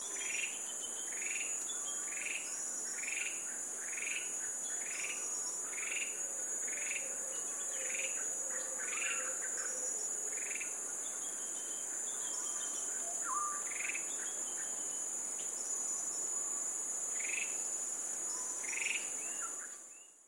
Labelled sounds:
Plain Greenbul (Eurillas curvirostris)
- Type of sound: call
- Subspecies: leonina
- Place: Forêt classée du Mont Tonkoui, Man, Montagnes District, Ivory Coast
- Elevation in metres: 1100
- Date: 2022-01-26 08:00